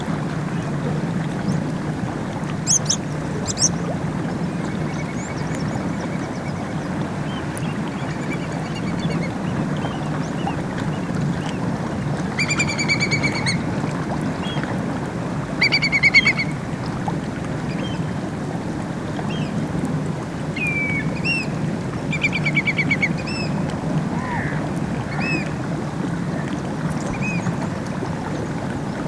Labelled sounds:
Eurasian Whimbrel (Numenius phaeopus)
- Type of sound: nocturnal flight call
- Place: Ireland (near Ballyvoge), Cork, County Cork, Ireland
- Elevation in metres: 50
- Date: 2021-08-10 03:00